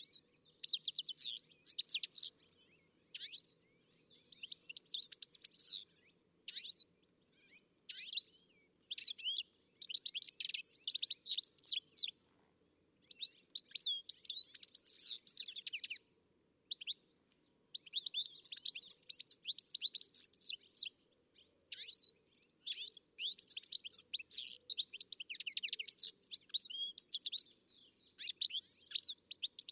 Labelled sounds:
European Goldfinch (Carduelis carduelis)
- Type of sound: song